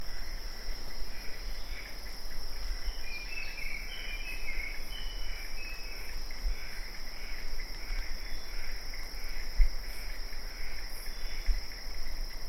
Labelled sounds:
Abyssinian Ground Thrush (Geokichla piaggiae)
- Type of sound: Song
- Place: Bwindi-Impenetrable National Park, Buhoma, Uganda
- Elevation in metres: 1600
- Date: 2012-05-03
- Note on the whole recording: Natural vocalization. Bird not seen; identified by Alfred Twinomujuni